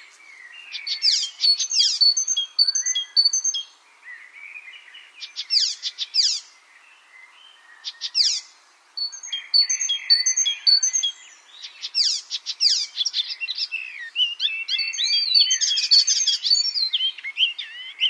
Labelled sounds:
Icterine Warbler (Hippolais icterina)
- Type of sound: song